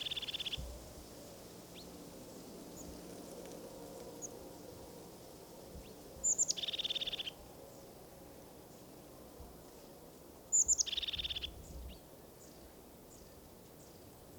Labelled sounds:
European Crested Tit (Lophophanes cristatus)